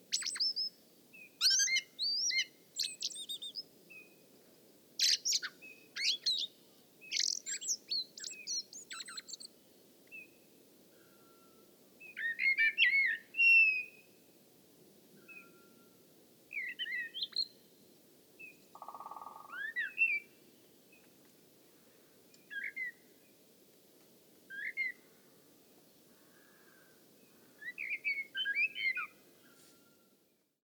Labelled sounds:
Common Blackbird (Turdus merula)
- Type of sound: song